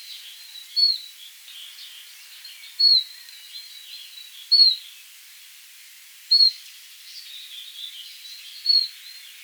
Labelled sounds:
Mountain Chiffchaff (Phylloscopus sindianus)
- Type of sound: call
- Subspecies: lorenzii
- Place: Ananuri, Mtskheta-Mtianeti, Georgia
- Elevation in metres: 900
- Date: 2019-06-01 06:00
- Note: 5 calls, ID not 100%, because Common Chiffchaff ssp. caucasicus not fully excluded, which could occur sympatrically at this altitude